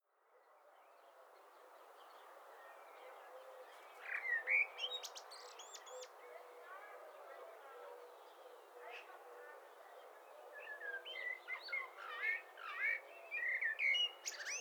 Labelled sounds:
Common Blackbird (Turdus merula)
- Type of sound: song
- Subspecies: merula
- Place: Hochdorf / Enz, Baden-Württemberg, Germany
- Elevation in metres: 360
- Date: 2022-03-20 16:25